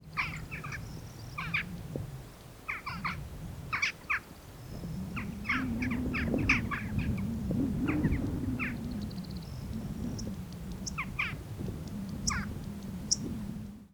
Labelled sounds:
Western Jackdaw (Coloeus monedula)
- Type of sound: call
- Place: Vale Gonçalinho, Castro Verde, Beja, Portugal
- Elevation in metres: 190
- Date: 2023-02-25 15:33